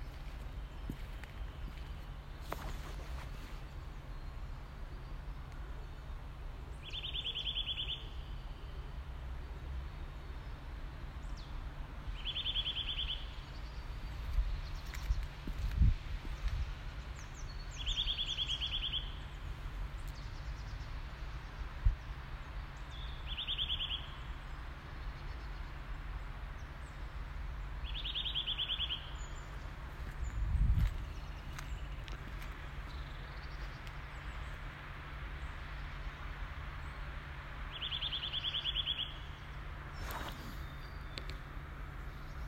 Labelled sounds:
Eurasian Nuthatch (Sitta europaea)
- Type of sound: song